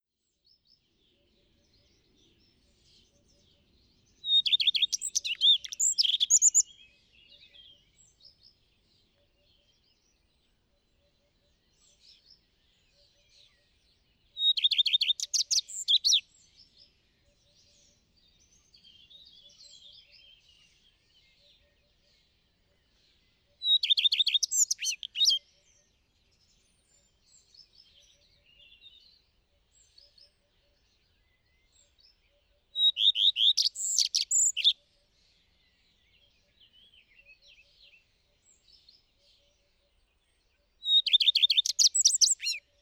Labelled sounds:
Common Redstart (Phoenicurus phoenicurus)
- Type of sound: song
- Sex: male
- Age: adult
- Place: Oberrotweil, Kaiserstuhl, Freiburg, Baden-Württemberg, Germany
- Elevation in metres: 240
- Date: 2022-05-15 06:10